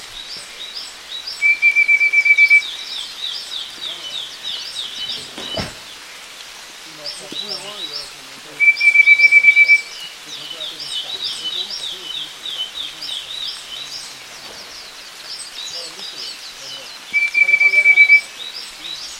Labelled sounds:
Rufous-capped Babbler (Cyanoderma ruficeps)
- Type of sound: song
- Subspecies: bhamoense
- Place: Longcanggou, Yingjing, Sichuan, China
- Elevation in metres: 1800
- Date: 2015-06-11 11:30